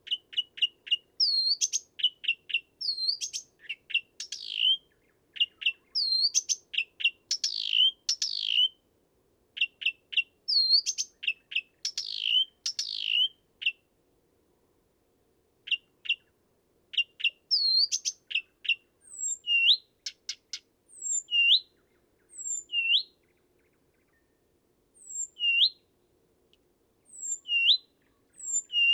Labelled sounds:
Blyth's Reed Warbler (Acrocephalus dumetorum)
- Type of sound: song